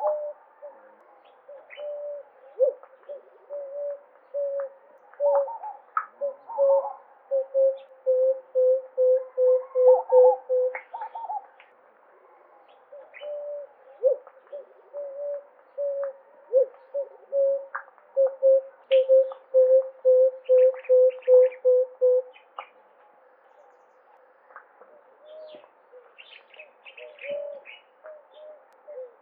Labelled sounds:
Black-billed Wood Dove (Turtur abyssinicus)
- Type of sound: song